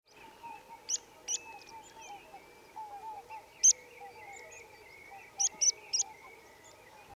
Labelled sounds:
Meadow Pipit (Anthus pratensis)
- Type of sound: call
- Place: Stormossen, Ryholm, Västergötland, Sweden
- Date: 2009-04-12